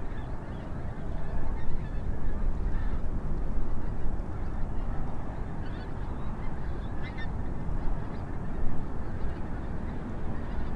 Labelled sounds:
Pink-footed Goose (Anser brachyrhynchus)